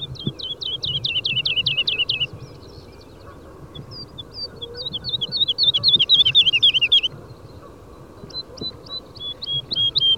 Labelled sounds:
Woodlark (Lullula arborea)
- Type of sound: song